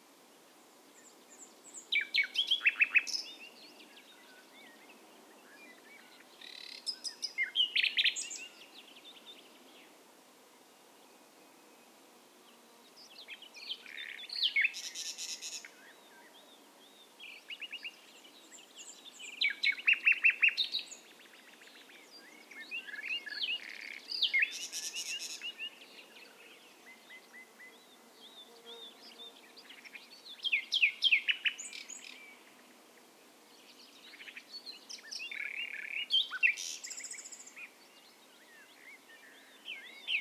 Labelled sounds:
Common Nightingale (Luscinia megarhynchos)
- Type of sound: song